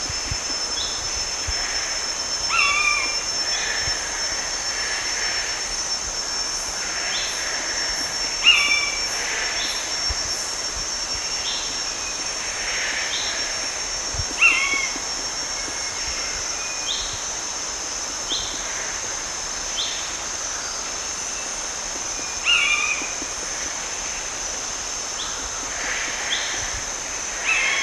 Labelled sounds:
Blue-headed Pitta (Hydrornis baudii)
- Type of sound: call
- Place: Danum Valley Field Center, Sabah, Borneo, Malaysia
- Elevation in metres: 150
- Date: 2023-07-09 09:53